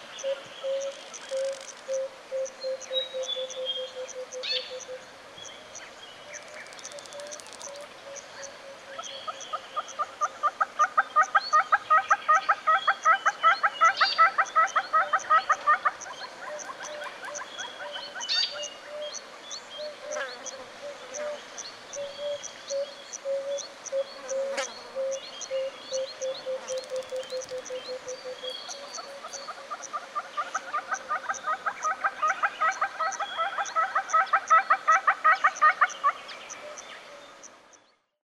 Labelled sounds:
Northern Red-billed Hornbill (Tockus erythrorhynchus)
- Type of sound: song